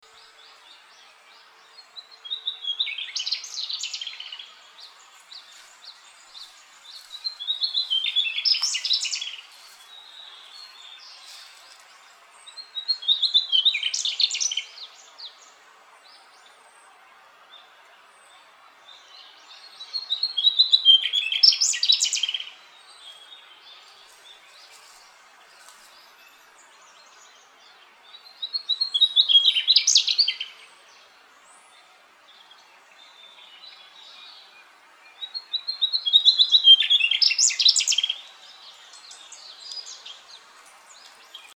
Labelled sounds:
Mugimaki Flycatcher (Ficedula mugimaki)
- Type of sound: song
- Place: Seoul, Seoul, South Korea
- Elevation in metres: 120
- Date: 2018-05-08 14:00
- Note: Multiple individuals singing on the tree canopy. This species has been passed the same area in this time of year. No breeding record in the Republic of Korea